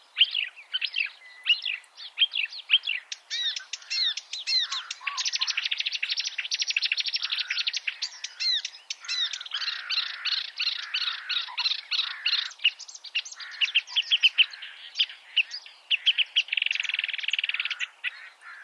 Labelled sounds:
Marsh Warbler (Acrocephalus palustris)
- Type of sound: song